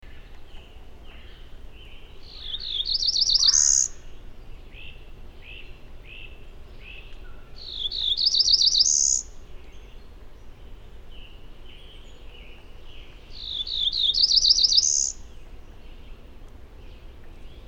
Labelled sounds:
Cerulean Warbler (Setophaga cerulea)
- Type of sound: song
- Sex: male
- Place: Lowell Park, Dixon, Lee County, Illinois, United States
- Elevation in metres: 240
- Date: 2019-06-08 08:03